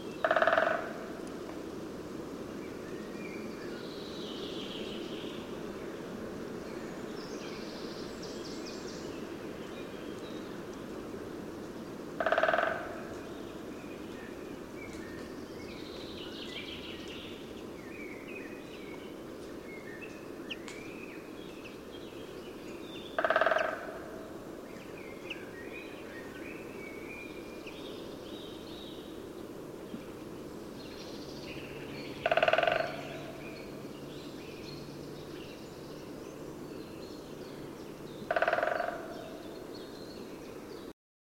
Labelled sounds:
Great Spotted Woodpecker (Dendrocopos major)
- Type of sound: drumming